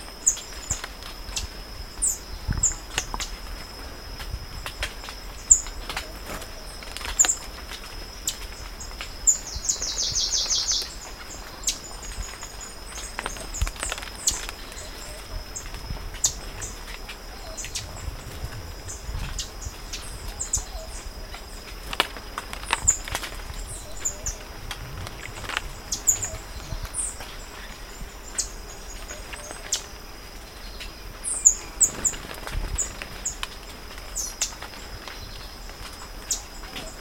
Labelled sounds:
Sira Tanager (Stilpnia phillipsi)
- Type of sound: call